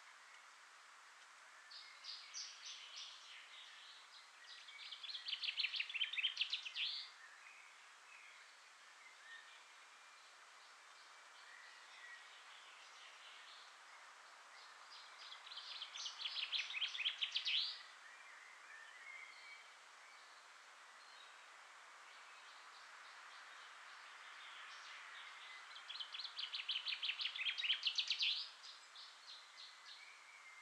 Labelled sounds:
Common Chaffinch (Fringilla coelebs)
- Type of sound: song